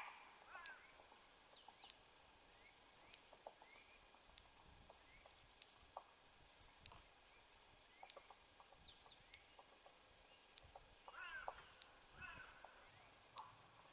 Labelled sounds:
Great Spotted Woodpecker (Dendrocopos major)